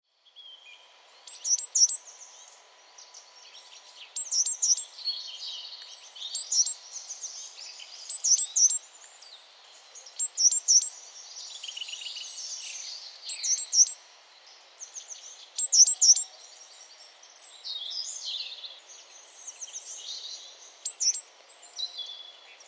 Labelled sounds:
Great Tit (Parus major)
- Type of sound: call
- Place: Sisalde, Ames, A Coruña, Galicia, Spain
- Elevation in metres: 30
- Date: 2023-03-06 18:30